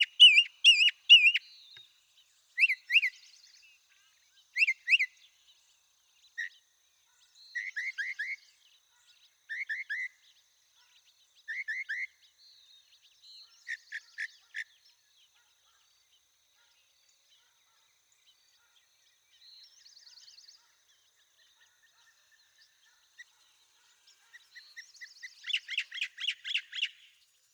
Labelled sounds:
Northern Mockingbird (Mimus polyglottos)
- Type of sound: imitation, song
- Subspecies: polyglottos
- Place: San Pablo Etla, San Pablo Etla, Oaxaca, Mexico
- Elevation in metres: 1800
- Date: 2022-06-14 08:40